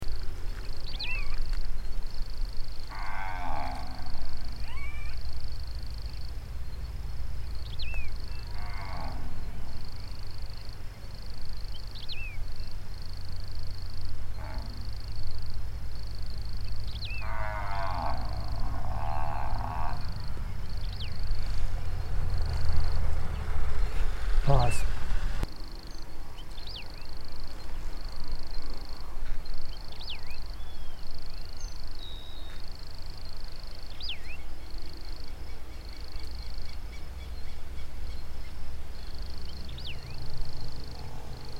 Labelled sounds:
Wedge-tailed Grass Finch (Emberizoides herbicola)
- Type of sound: song
- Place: 'Snipe Spot', Cachoeiras de Macacu, RJ, Brazil
- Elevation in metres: 30
- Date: 2014-10-04 17:40